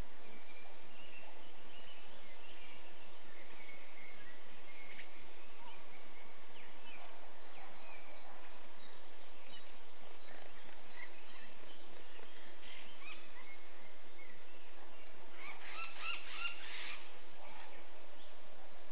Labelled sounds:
Eurasian Blackcap (Sylvia atricapilla)
- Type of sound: song